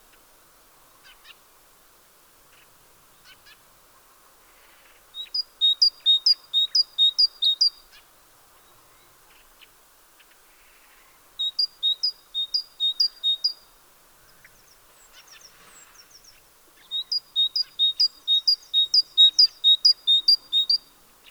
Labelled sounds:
Great Tit (Parus major)
- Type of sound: song